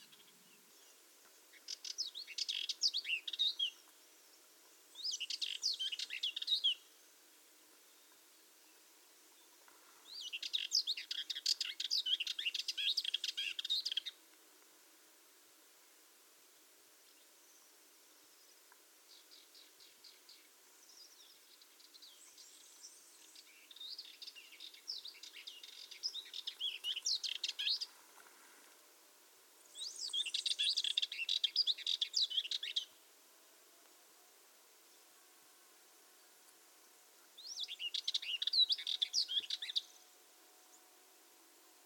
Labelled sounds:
Sardinian Warbler (Curruca melanocephala)
- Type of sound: song